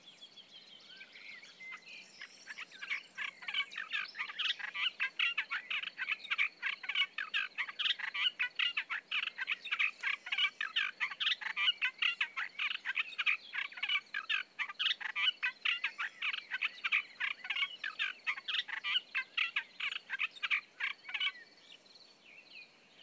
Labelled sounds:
Olive-tree Warbler (Hippolais olivetorum)
- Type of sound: song
- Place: Primorsko North, Bulgaria
- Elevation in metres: 80
- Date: 2022-05-08 19:53